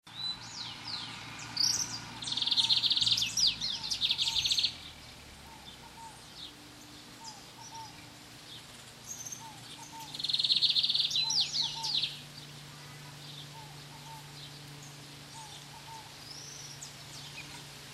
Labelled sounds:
Lined Seedeater (Sporophila lineola)
- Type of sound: song
- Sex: male
- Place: Santa Bárbara Ecological Station, São Paulo, Brazil
- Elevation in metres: 650
- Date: 2014-01-23 16:20
- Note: ID certainty 100%. Natural vocalization